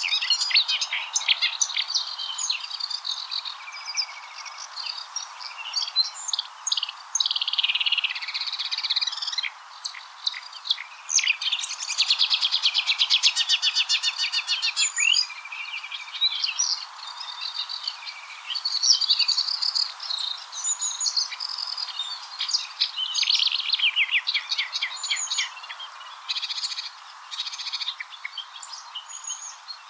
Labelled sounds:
Marsh Warbler (Acrocephalus palustris)
- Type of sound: song